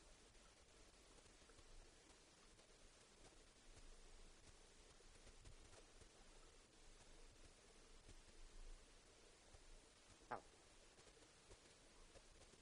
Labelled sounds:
Willow Ptarmigan (Lagopus lagopus)
- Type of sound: call